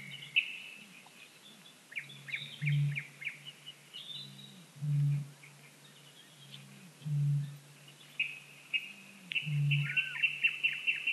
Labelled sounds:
Water Rail (Rallus aquaticus)
- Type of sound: song